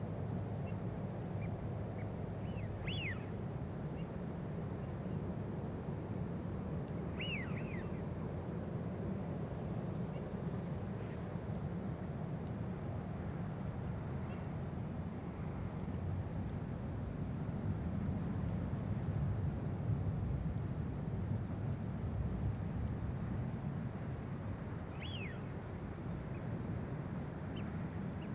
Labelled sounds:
Common Snipe (Gallinago gallinago)
- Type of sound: nocturnal flight call
- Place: Ballyvoge, Cork, County Cork, Ireland
- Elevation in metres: 50
- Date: 2022-01-23 07:29